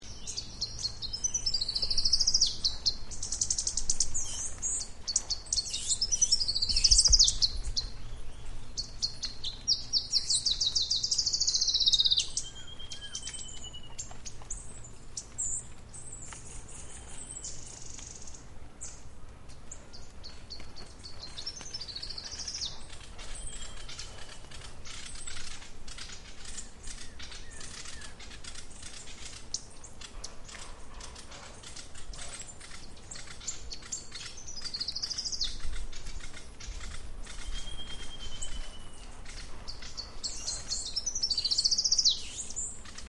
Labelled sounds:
Black-crested Warbler (Myiothlypis nigrocristata)
- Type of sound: song
- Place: FUNDEGAR ('Rio Blanco'), Manizales, Caldas, Colombia
- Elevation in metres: 2650
- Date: 2011-02-03 08:25